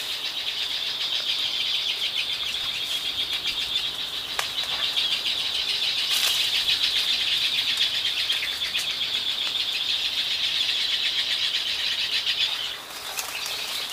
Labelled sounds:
Yellow-crowned Night Heron (Nyctanassa violacea)
- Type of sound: begging call